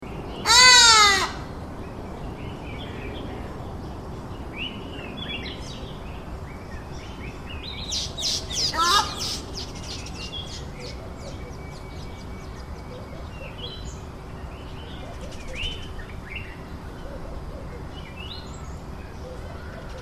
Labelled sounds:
Hadada Ibis (Bostrychia hagedash)
- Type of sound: call
- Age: adult
- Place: Austin Roberts Bird Sanctuary, Pretoria, City of Tshwane Metropolitan Municipality, Gauteng, South Africa
- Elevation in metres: 1400
- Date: 2010-08-26 18:00
- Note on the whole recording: Recorded on the edge of the sanctuary; there were also weaver species present. Recorded with Zoom H2 digital recorder in mp3 format; normalized